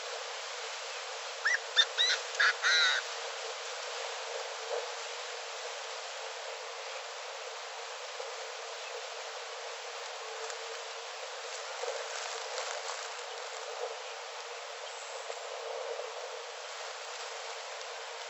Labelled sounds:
Chinese Francolin (Francolinus pintadeanus)
- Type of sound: song